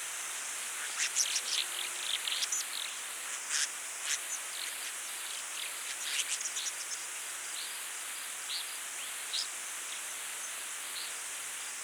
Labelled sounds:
White-rumped Swallow (Tachycineta leucorrhoa)
- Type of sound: call, aggressive call
- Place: Banhado Grande, Glorinha, Rio Grande do Sul, Brazil
- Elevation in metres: 15
- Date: 1997-05-01 11:10